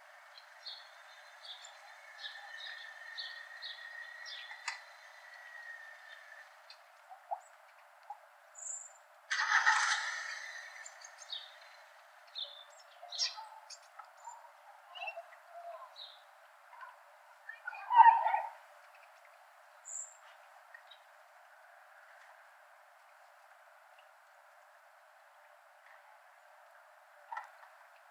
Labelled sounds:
Common Blackbird (Turdus merula)
- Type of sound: call